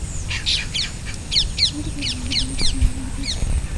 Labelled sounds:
Rose-ringed Parakeet (Psittacula krameri)
- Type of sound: flight call
- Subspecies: manillensis
- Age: adult
- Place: Andamkulam (near Trincomalee), Trincomalee, Eastern Province, Sri Lanka
- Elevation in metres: 10
- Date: 2021-10-19 06:55